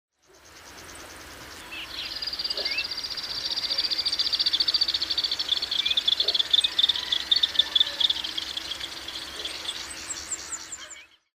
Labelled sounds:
Bogota Rail (Rallus semiplumbeus)
- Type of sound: song
- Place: Guasca wetlands, Cundinamarca, Colombia
- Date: 2021-11-27 07:00